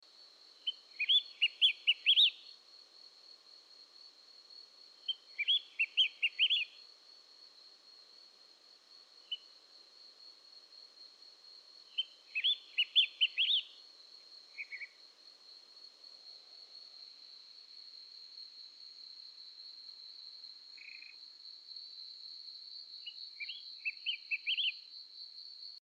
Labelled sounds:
Collared Finchbill (Spizixos semitorques)
- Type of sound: call
- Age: adult
- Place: Xiaoqi, Wuyuan, Shangrao, Jiangxi, China
- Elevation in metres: 170
- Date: 2023-06-29 06:14